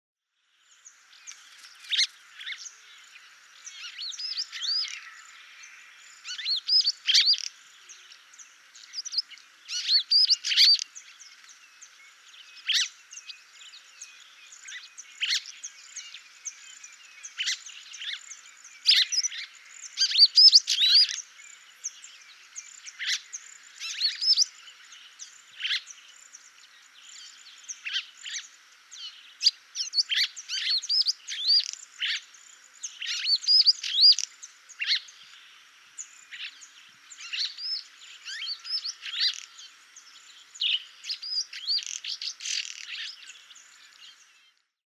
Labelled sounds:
Wire-tailed Swallow (Hirundo smithii)
- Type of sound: song
- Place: Gibe gorge area, Ethiopia
- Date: 2015-12-20 9:00